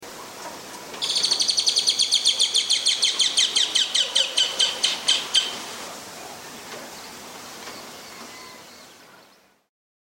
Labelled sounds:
Amazon Kingfisher (Chloroceryle amazona)
- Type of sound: song
- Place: Campo Mourão, estado do Paraná., Brazil
- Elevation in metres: 500
- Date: 2016-08-14 07:30